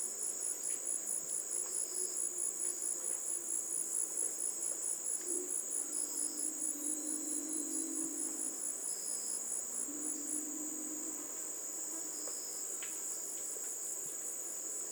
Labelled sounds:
Dusky Megapode (Megapodius freycinet)
- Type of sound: song